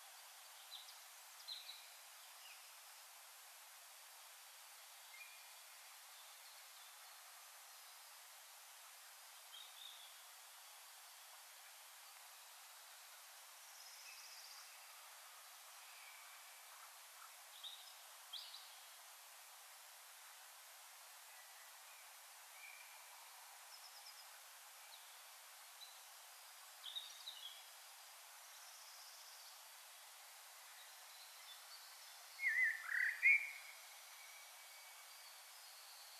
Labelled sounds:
Common Blackbird (Turdus merula)
- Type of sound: song